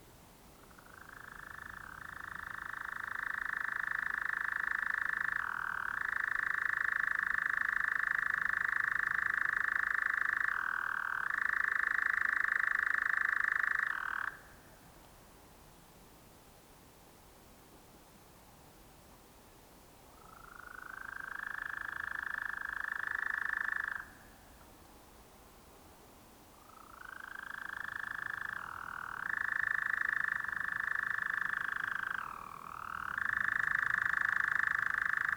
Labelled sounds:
European Nightjar (Caprimulgus europaeus)